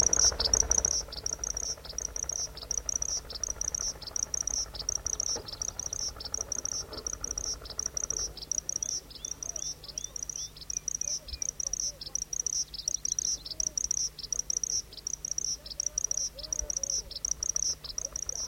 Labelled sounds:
Spotted Bush Warbler (Locustella thoracica)
- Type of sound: song
- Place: above Wolong at the Balong Shan Pass, China
- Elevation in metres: 3500
- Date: 1999-06-08
- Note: Previously published on AVoCet as AV4872. Certainty: 100%. ID determined by: not specifically indicated [Ed.: clearly B. thoracicus]. GPS: xeno-canto